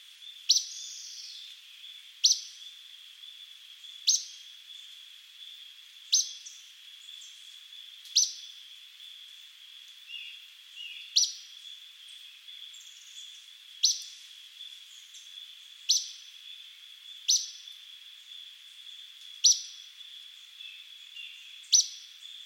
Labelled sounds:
Acadian Flycatcher (Empidonax virescens)
- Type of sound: call
- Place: Otun Quimbaya, Colombia
- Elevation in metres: 2000
- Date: 2017-01-12 10:00